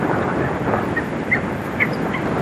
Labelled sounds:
Red Knot (Calidris canutus)
- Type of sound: call
- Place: Mostardas, Rio Grande do Sul, Brazil
- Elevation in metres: 10
- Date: 2021-11-10 9:10